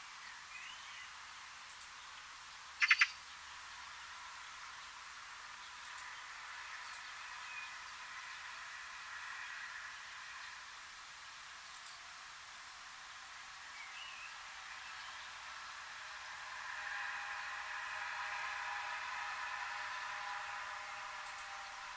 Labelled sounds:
Eurasian Magpie (Pica pica)
- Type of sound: call